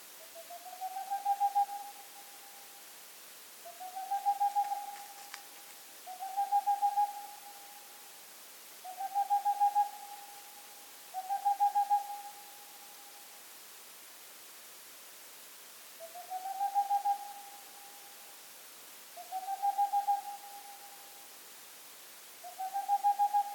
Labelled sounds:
Boreal Owl (Aegolius funereus)
- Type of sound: song